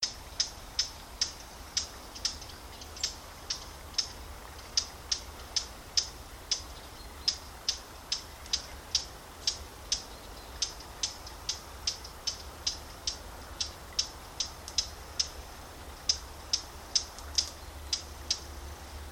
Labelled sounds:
Eurasian Blackcap (Sylvia atricapilla)
- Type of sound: call
- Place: Outeiro Seco (near Chaves), Chaves, Vila Real, Portugal
- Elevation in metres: 360
- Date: 2017-08-16 08:00